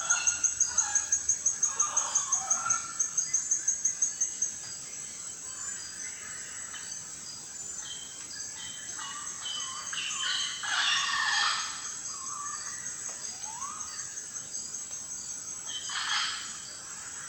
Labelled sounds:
Southern Mealy Amazon (Amazona farinosa)
- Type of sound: song